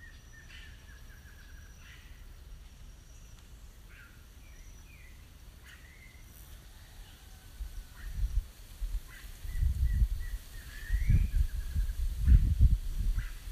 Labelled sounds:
Plain Antvireo (Dysithamnus mentalis)
- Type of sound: song